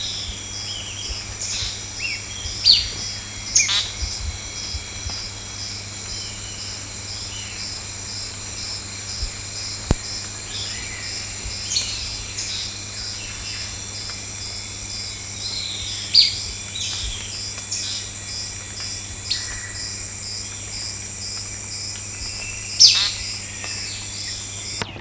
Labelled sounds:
Round-tailed Manakin (Ceratopipra chloromeros)
- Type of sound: call